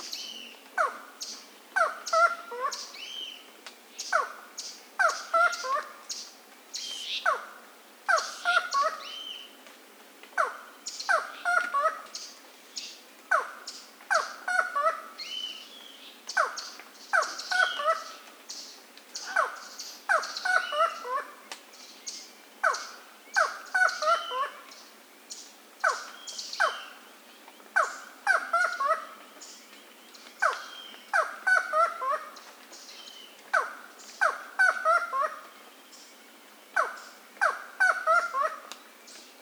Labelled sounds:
Cryptic Forest Falcon (Micrastur mintoni)